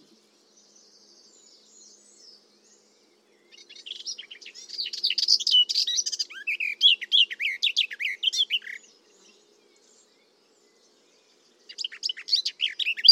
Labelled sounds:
Garden Warbler (Sylvia borin)